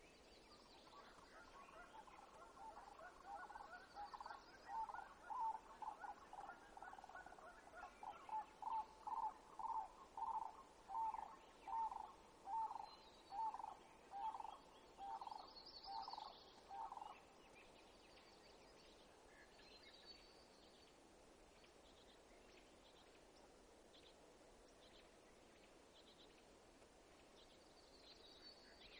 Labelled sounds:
Sandhill Crane (Antigone canadensis)
- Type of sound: call
- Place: Florence Creek Lake, Alaska, United States
- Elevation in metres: 255
- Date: 2018-06-10